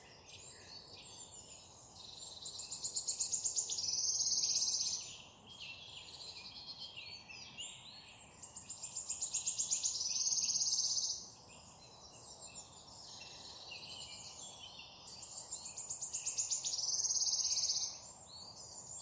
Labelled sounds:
Wood Warbler (Phylloscopus sibilatrix)
- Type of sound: song